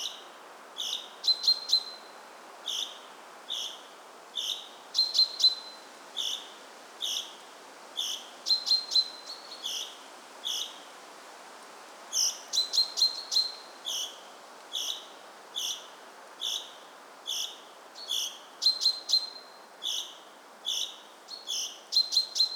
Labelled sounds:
Common Chaffinch (Fringilla coelebs)